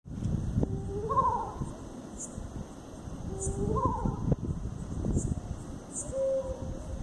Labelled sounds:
Mottled Wood Owl (Strix ocellata)
- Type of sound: call
- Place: Aurangabad, Aurangabad, Maharashtra, India
- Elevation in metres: 600
- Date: 2017-07-13 23:00